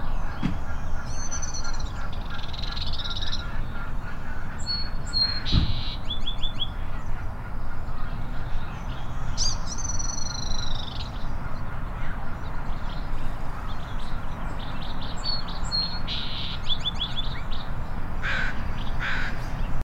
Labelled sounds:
Bewick's Wren (Thryomanes bewickii)
- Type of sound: call